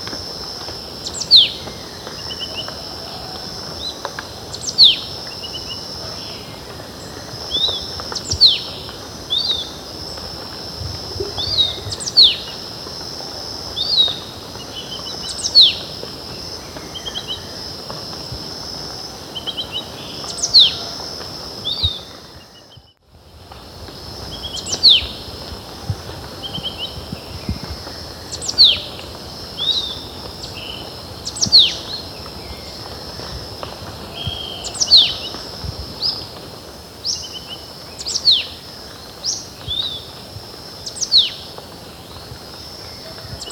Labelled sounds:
White-lored Euphonia (Euphonia chrysopasta)
- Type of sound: song